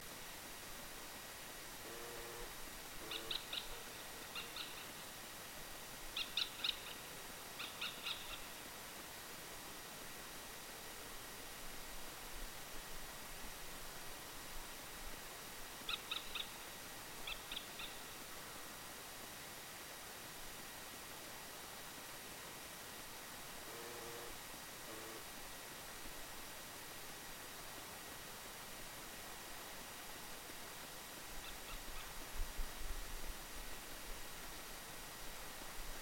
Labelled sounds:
Common Moorhen (Gallinula chloropus)
- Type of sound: call, night migrating calls
- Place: Fontenebro, Collado Villalba, Madrid, Spain
- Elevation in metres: 980
- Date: 2009-03-30 23:30